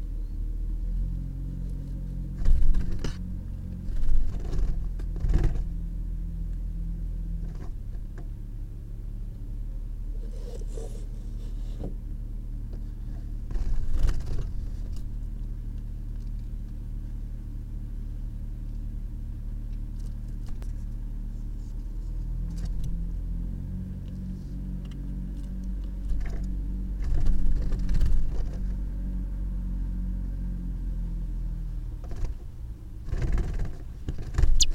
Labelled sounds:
Mangrove Warbler (Setophaga petechia)
- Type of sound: call